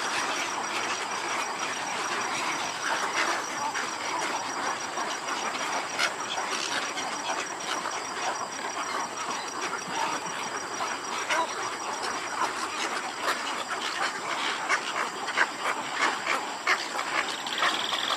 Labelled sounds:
Western Cattle Egret (Bubulcus ibis)
- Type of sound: call